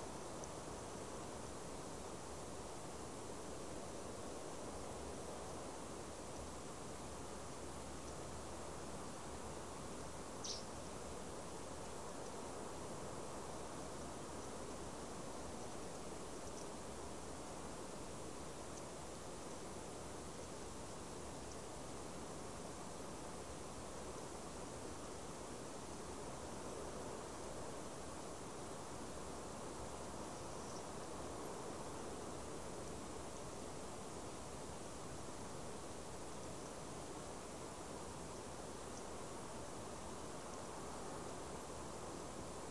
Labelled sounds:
Cetti's Warbler (Cettia cetti)
- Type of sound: song